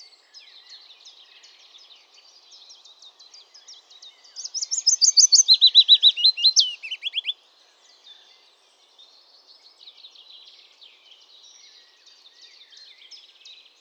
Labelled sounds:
Willow Warbler (Phylloscopus trochilus)
- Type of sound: song